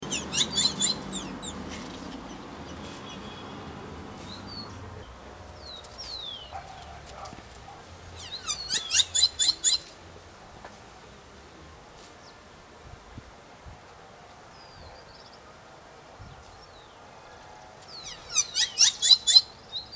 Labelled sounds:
Carib Grackle (Quiscalus lugubris)
- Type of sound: song
- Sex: male
- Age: adult
- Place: La Concepcion, Cajicá, Cundinamarca, Colombia
- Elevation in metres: 2600
- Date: 2020-08-29 13:30